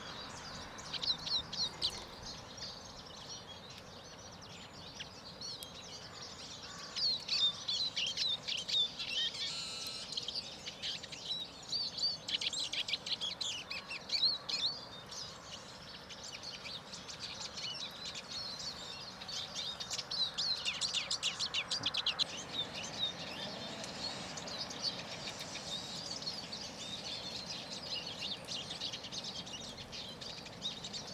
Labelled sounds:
Eurasian Siskin (Spinus spinus)
- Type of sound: song
- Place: Dragey-Ronthon, Manche, Normandie, France
- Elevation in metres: 10
- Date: 2022-03-22 10:00